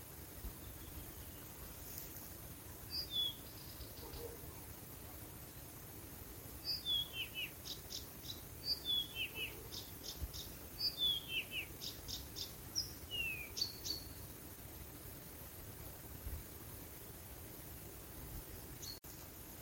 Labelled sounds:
Blyth's Reed Warbler (Acrocephalus dumetorum)
- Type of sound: song